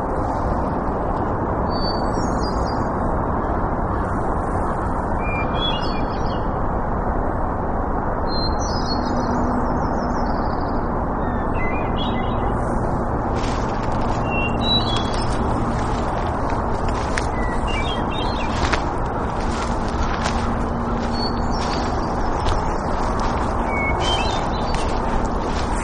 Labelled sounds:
Hermit Thrush (Catharus guttatus)
- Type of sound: song